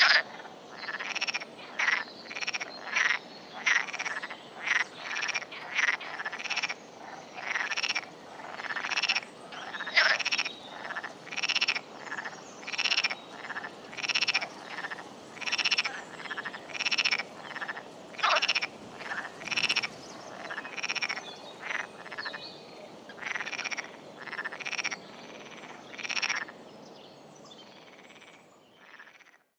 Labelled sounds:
Iberian Green Frog (Pelophylax perezi)